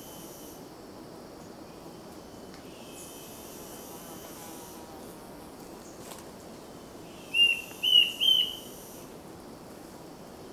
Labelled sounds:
Cundinamarca Antpitta (Grallaria kaestneri)
- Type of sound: song